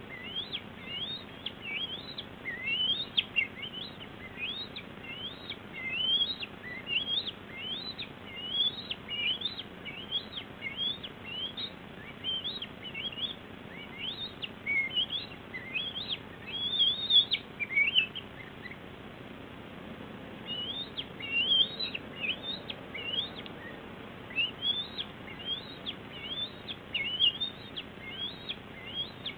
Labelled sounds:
Crested Honey Buzzard (Pernis ptilorhynchus)
- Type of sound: begging call